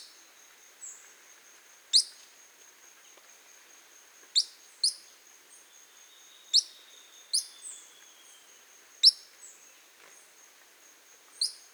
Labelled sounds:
Short-tailed Pygmy Tyrant (Myiornis ecaudatus)
- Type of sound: call